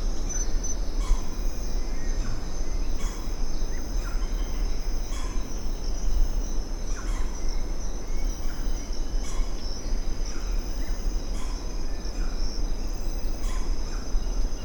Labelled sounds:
Stresemann's Bristlefront (Merulaxis stresemanni)
- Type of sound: call